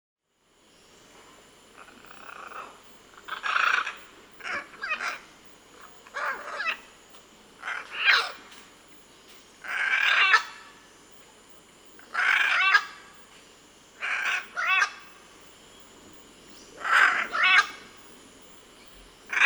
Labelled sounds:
Scarlet Macaw (Ara macao)
- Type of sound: call
- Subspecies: macao
- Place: Brazil Cristalino Jungle Lodge, MT, Brazil
- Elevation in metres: 200
- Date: 2011-08-30 17:40